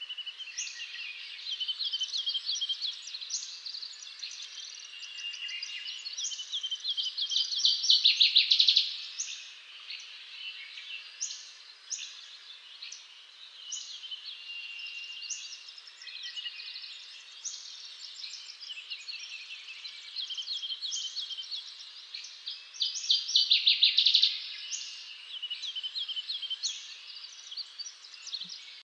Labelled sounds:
Ruby-crowned Kinglet (Corthylio calendula)
- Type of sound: song